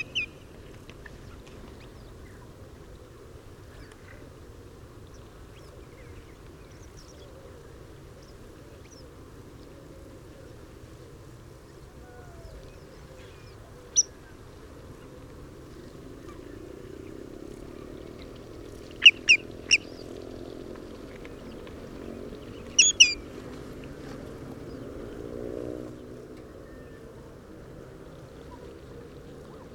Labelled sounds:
Common Greenshank (Tringa nebularia)